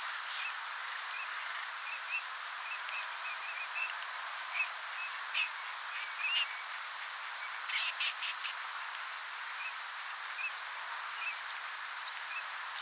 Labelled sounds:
Eurasian Teal (Anas crecca)
- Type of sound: call
- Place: Zagreb, Grad Zagreb, Croatia
- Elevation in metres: 110
- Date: 2022-12-18 11:30